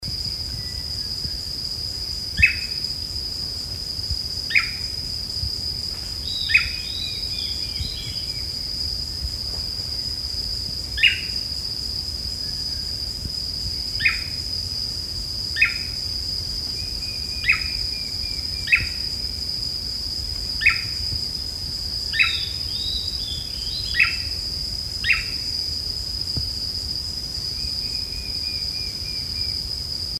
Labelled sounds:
Blue Manakin (Chiroxiphia caudata)
- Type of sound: call
- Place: Misiones: Macuco Trail, PN Cataratas del Iguazú, Argentina
- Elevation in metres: 188
- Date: 2019-01-19 07:14